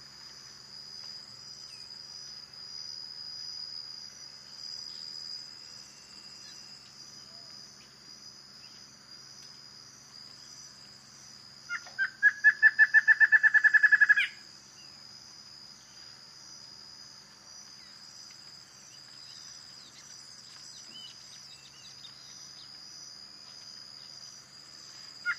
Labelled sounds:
Chestnut-backed Antshrike (Thamnophilus palliatus)
- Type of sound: song